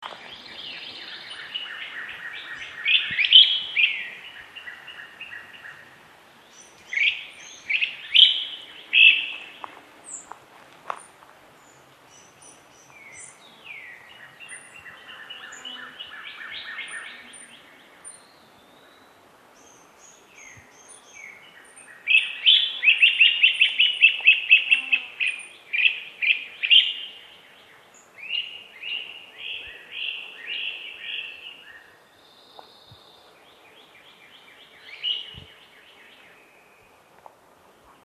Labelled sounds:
Great Crested Flycatcher (Myiarchus crinitus)
- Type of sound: song
- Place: Congaree NP, SC, United States
- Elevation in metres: 30
- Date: 2006-05-09 10:30